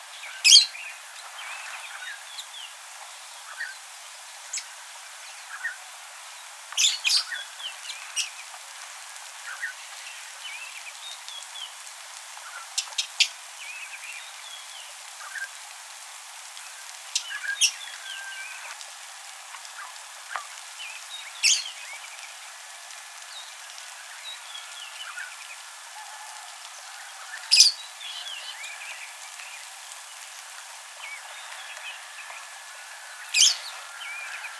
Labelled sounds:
Fischer's Lovebird (Agapornis fischeri)
- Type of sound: call
- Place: Karatu, Arusha Region, Tanzania
- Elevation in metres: 1500
- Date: 2018-06-10 08:00
- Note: 3 birds posed on a cactus